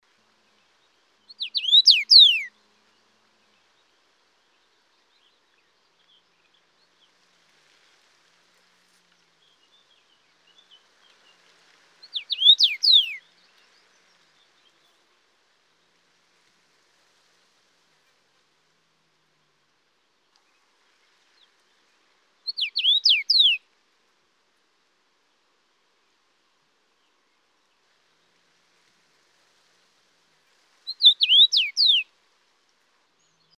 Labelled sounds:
Common Rosefinch (Carpodacus erythrinus)
- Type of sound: song
- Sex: male
- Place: De Fonteintjes (East), Blankenberge, West-Vlaanderen, Belgium
- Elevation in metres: 10
- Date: 2022-06-12